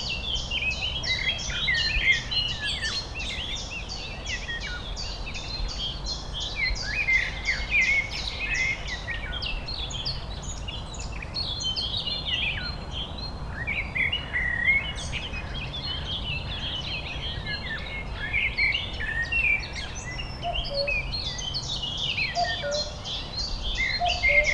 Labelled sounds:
Common Cuckoo (Cuculus canorus)
- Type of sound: song